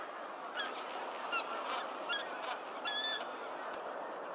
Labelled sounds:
Greater White-fronted Goose (Anser albifrons)
- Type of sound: call
- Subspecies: albifrons
- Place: Natuurontwikkelingsgebied Willeskop, Benschop, Montfoort, Utrecht, Netherlands
- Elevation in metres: 0
- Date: 2020-12-21 9:40